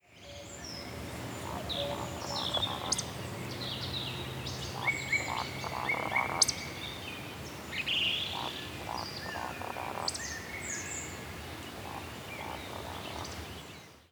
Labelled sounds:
Eurasian Woodcock (Scolopax rusticola)
- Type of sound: song
- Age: adult
- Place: Naturpark Stromberg-Heuchelberg, Baden-Württemberg, Germany
- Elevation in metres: 300
- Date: 2020-05-09 21:05
- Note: High-pass filter 75 Hz 48 dB, Volume +10 dB